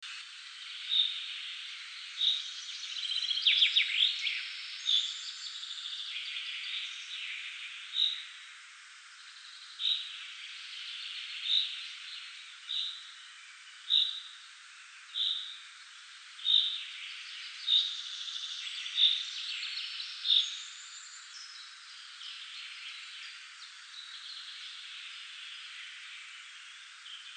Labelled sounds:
Common Chaffinch (Fringilla coelebs)
- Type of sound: call, song
- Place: Fischach (near Augsburg), Schwaben, Bayern, Germany
- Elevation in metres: 500
- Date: 2016-06-27 08:30
- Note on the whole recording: "...& rain call" -- in mixed forest --sound was trapped .(hab.2b) ...vielen dank an 'katha u. max', die meinen recorder vorort brachten!